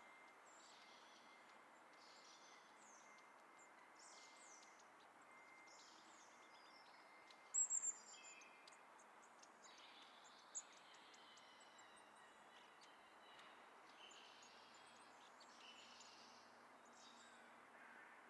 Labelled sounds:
Long-tailed Tit (Aegithalos caudatus)
- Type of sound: call